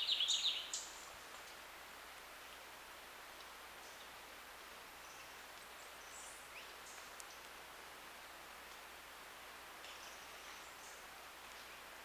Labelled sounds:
Rufous-naped Greenlet (Pachysylvia semibrunnea)
- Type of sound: song